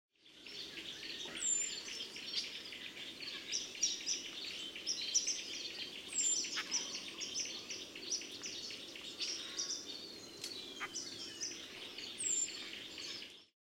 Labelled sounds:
Western Bluebill (Spermophaga haematina)
- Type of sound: call
- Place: Abuko Nature Reserve, Gambia
- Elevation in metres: 10
- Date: 2018-06-19 09:30